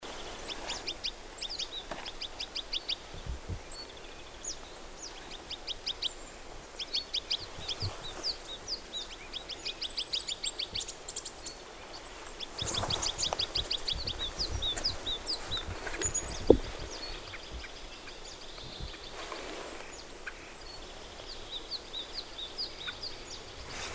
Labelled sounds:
Chinese Nuthatch (Sitta villosa)
- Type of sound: call
- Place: Miaoqian Shan, Taiyuan Shi, Shanxi Sheng, China
- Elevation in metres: 1500
- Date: 2021-02-06 11:30